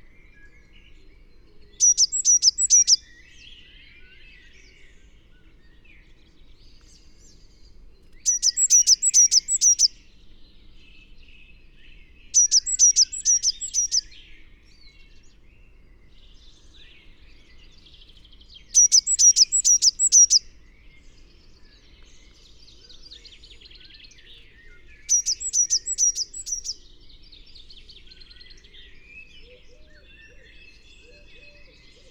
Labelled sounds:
Eurasian Blue Tit (Cyanistes caeruleus)
- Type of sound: call